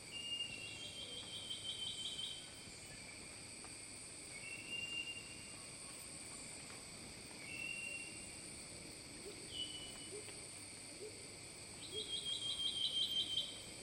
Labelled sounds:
Frilled Monarch (Arses telescopthalmus)
- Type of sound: call